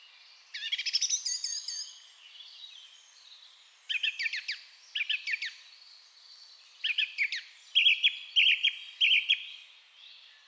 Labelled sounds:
Song Thrush (Turdus philomelos)
- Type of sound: song
- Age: adult
- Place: Arrondissement de Bernay (near Honguemare-Guenouville), Eure, Normandie, France
- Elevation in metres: 120
- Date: 2022-04-14 21:07
- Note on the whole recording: Mare B140, Hongueville-Guenouville